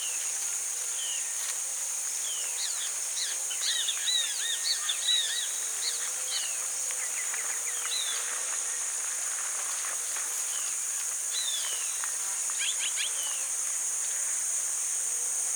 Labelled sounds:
Black-billed Seed Finch (Sporophila atrirostris)
- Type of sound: call